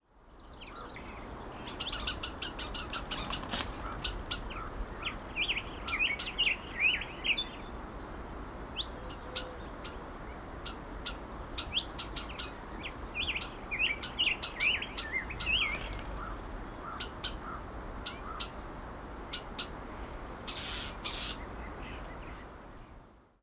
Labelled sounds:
Common Starling (Sturnus vulgaris)
- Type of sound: alarm call
- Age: adult
- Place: Lyons, Boulder County, Colorado, United States
- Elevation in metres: 1700
- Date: 2021-06-13 6:37
- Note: A group of four birds were on or near a suet block under a maple tree. Possible scold or alarm call?